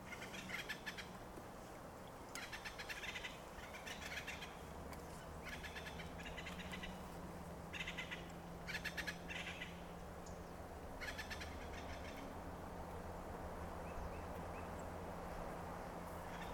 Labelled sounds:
Acorn Woodpecker (Melanerpes formicivorus)
- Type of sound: call
- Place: Joya Grande, San Antonio de Oriente, Departamento de Francisco Morazán, Honduras
- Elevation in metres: 1200
- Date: 2016-12-29 12:10
- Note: Recording unmodified. Lower pine-oak zone